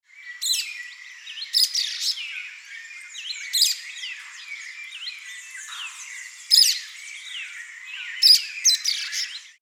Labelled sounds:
Social Flycatcher (Myiozetetes similis)
- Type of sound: dawn song
- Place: Gamboa, Colon province, Panama
- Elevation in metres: 80